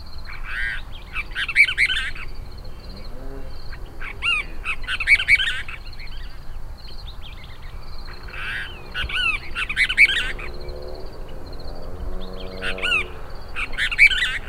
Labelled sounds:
Cassin's Kingbird (Tyrannus vociferans)
- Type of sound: dawn song